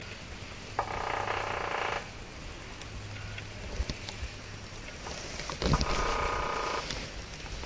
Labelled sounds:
Kaempfer's Woodpecker (Celeus obrieni)
- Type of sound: drumming
- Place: Varjão, Goiás, Brazil
- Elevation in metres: 600
- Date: 2013-11-09 06:30